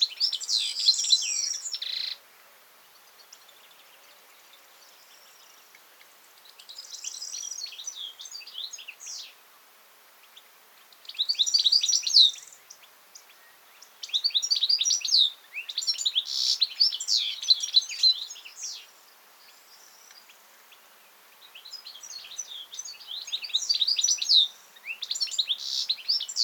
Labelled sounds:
European Goldfinch (Carduelis carduelis)
- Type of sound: song